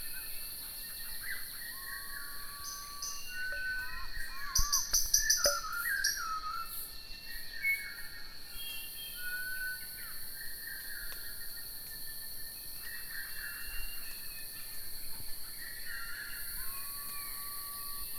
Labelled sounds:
Blue-shouldered Robin-Chat (Cossypha cyanocampter)
- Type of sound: song
- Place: Mainaro, Kibale National Park, Kamwenge, Western Region, Uganda
- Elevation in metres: 1200
- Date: 2013-03-19 08:00